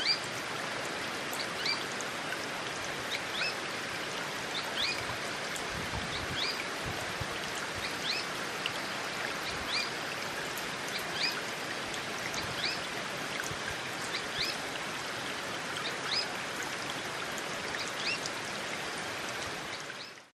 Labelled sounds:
Azara's Spinetail (Synallaxis azarae)
- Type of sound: call